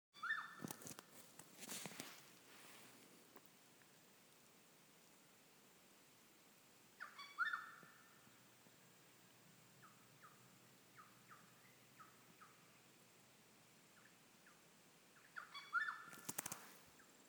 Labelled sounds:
Noisy Friarbird (Philemon corniculatus)
- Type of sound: call
- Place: Armidale Region, New South Wales, Australia
- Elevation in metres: 1100
- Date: 2015-08-21 11:30
- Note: Chased the call for a good 400m through bushland to get a clear recording and visual on it. Worth it. Sitting in eucalypt tree approx 10m above ground, below tree canopy. Fairly sure it's a male